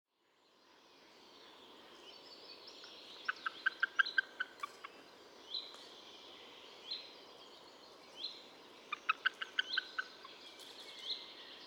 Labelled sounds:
White-tailed Eagle (Haliaeetus albicilla)
- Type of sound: alarm call
- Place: Västra Götalands län, Sweden
- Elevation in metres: 110
- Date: 2015-05-26 16:07
- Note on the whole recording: Alarm call at nest when chicks was ringed